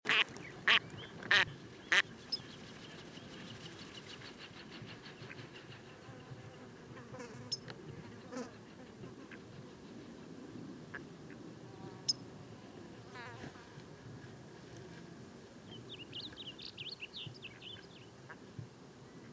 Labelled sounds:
Mexican Duck (Anas diazi)
- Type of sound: call
- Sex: female, male
- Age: adult
- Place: San Simon Cienega, Cochise County, Arizona, United States
- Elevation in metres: 1100
- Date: 2019-05-29 08:44
- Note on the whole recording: pair contact or interaction calls while being challenged by a third bird that turned out to be one of a pair that owned the territory (a pond), all of this in flight; loud at start, quiet thereafter; interval shortened at 0:23 by 16 seconds to remove partial annotation, and at 0:32 to add more from a couple of minutes later